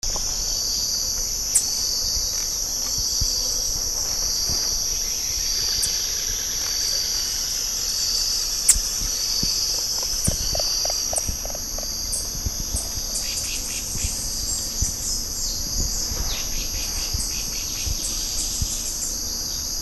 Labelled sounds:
Orange-headed Tanager (Thlypopsis sordida)
- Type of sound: call
- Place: Piracicaba, São Paulo, Brazil
- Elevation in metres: 460
- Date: 2013-02-25 08:30